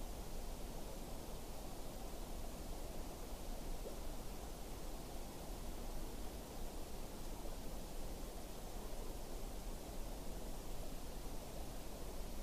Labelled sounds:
Eurasian Eagle-Owl (Bubo bubo)